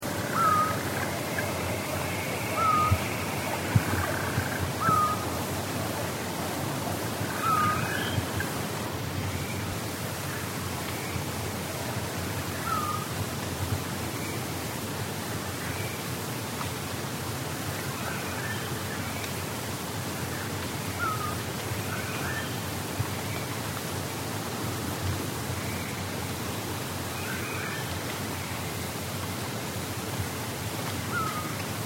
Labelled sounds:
White-throated Antpitta (Grallaria albigula)
- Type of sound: call
- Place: Pampa Grande, Tariquia, Tarija, Bolivia
- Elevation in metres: 1050
- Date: 1992-10-06 18:35